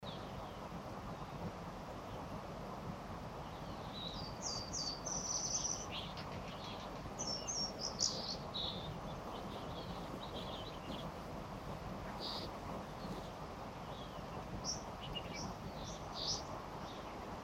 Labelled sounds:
Brown Dipper (Cinclus pallasii)
- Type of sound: call, song
- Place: Chaafi, Nainital, Uttarakhand, India
- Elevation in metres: 1300
- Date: 2017-11-25 08:45